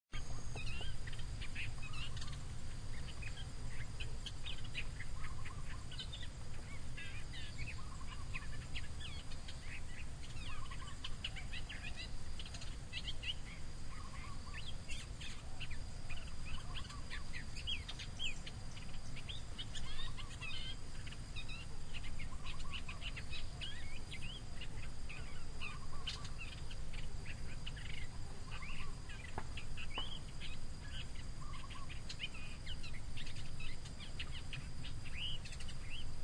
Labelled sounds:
Thick-billed Warbler (Arundinax aedon)
- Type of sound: song
- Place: Tambon Nikhom Phatthana, Amphoe Mueang Lampang, Chang Wat Lampang, Thailand
- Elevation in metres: 320
- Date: 2018-10-23 09:00